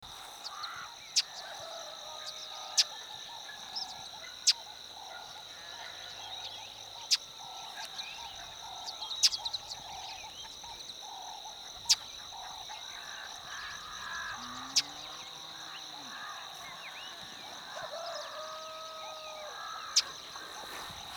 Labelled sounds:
Long-tailed Widowbird (Euplectes progne)
- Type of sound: call
- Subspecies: delamerei
- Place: Murungaru area, North Kinangop, Nyandarua County, Kenya
- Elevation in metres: 2400
- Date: 2020-03-12 09:00